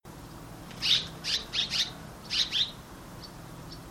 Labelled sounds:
Red-rumped Swallow (Cecropis daurica)
- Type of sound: call
- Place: Nuzêdo, Vila Pouca de Aguiar, Vila Real, Portugal
- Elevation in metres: 700
- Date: 2017-08-26 11:00